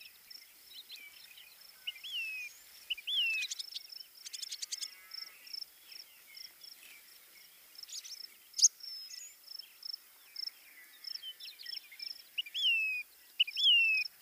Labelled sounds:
Say's Phoebe (Sayornis saya)
- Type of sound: song